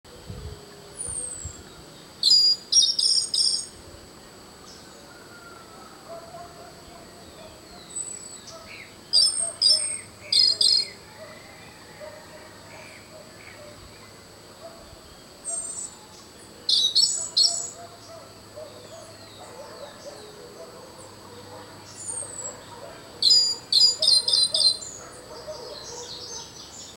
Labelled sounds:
Blacksmith Thrush (Turdus subalaris)
- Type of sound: song
- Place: near Arroio Santa Bárbara - Pelotas, Rio Grande do Sul, Brazil
- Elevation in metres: 0
- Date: 2006-11-14 07:37